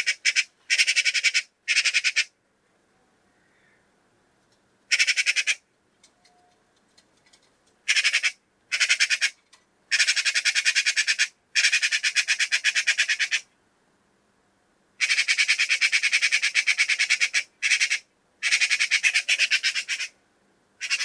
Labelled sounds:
Hooded Crow (Corvus cornix)
- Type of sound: call